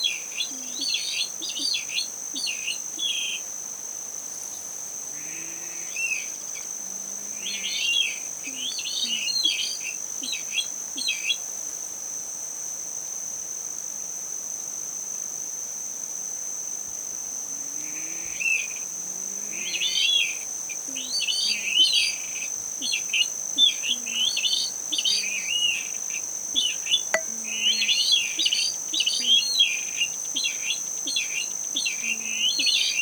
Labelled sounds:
Plumbeous Rail (Pardirallus sanguinolentus)